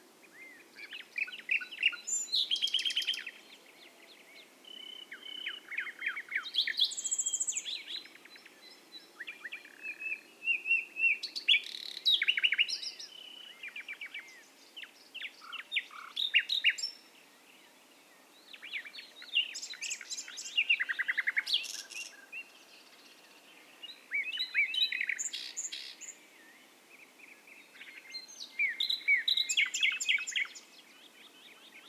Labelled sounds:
Common Nightingale (Luscinia megarhynchos)
- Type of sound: song